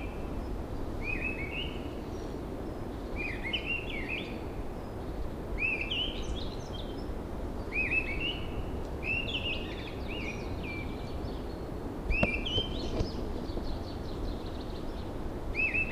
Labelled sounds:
Mistle Thrush (Turdus viscivorus)